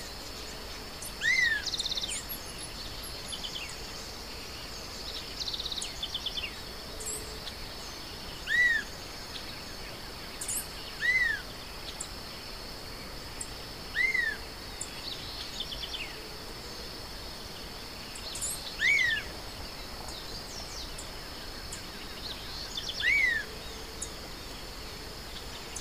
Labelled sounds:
Large Elaenia (Elaenia spectabilis)